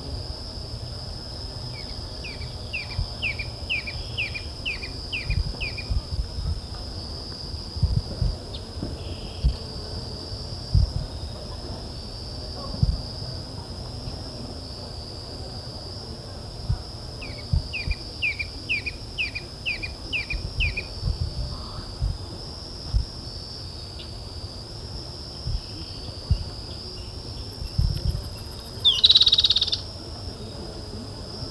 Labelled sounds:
Stripe-chested Antwren (Myrmotherula longicauda)